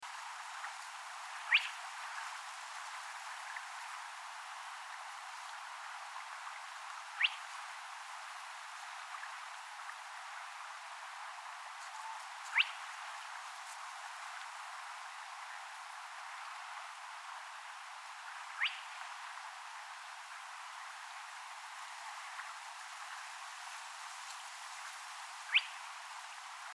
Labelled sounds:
Spotted Crake (Porzana porzana)
- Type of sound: song
- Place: Shapsha, Khanty-Mansiyskiy Autonomous Okrug, Russia, Russian Federation
- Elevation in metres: 50
- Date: 2009-06-15 00:12